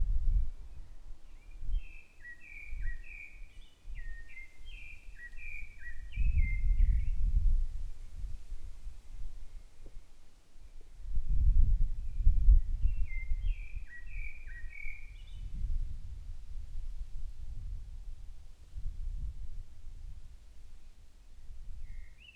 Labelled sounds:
Rufous-bellied Thrush (Turdus rufiventris)
- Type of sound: song
- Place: Buenos Aires, Comuna 13, Buenos Aires, Argentina
- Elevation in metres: 20
- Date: 2020-11-15 04:05
- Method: in the hand